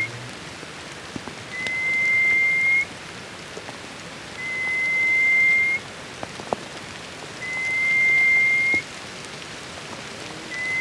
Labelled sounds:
Bicolored Antpitta (Grallaria rufocinerea)
- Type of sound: song